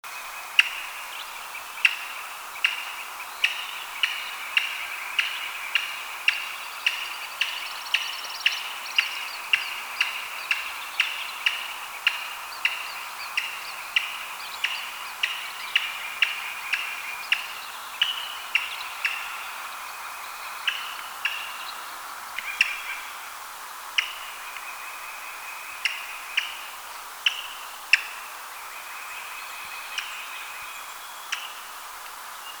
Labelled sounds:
Black-backed Woodpecker (Picoides arcticus)
- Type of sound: call
- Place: Mammoth Lakes, Mono County, California, United States
- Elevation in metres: 2300
- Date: 2015-05-20 10:00